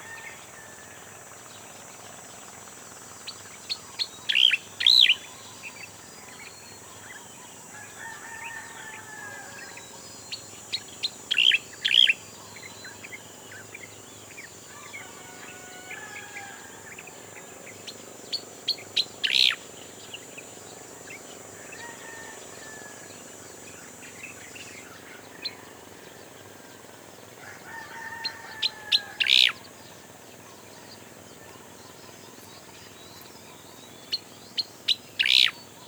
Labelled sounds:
Striated Grassbird (Megalurus palustris)
- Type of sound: song